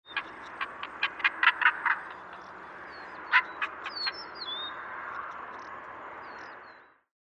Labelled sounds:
Northern Black Korhaan (Afrotis afraoides)
- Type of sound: flight call
- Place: Zaagkuildrift road to Kgomo-Kgomo, Gauteng, South Africa
- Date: 2013-02-02 07:00